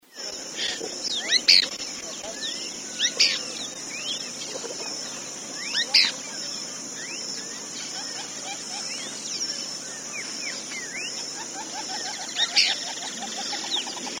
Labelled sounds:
Pale-breasted Spinetail (Synallaxis albescens)
- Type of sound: song
- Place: Careiro da Várzea, AM. Road from ferry, Brazil
- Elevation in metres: 20
- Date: 1998-12-23 06:16
- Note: urban area - in bushes along road